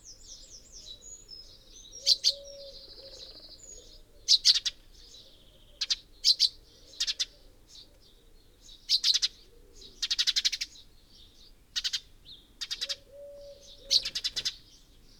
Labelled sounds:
Eurasian Tree Sparrow (Passer montanus)
- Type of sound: call